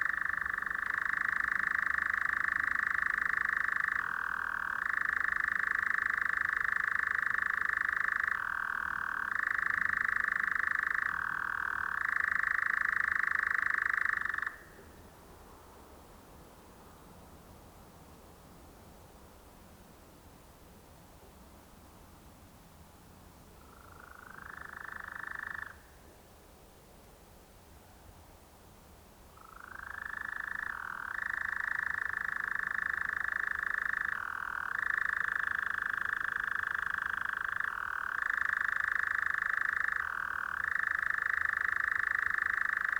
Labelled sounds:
European Nightjar (Caprimulgus europaeus)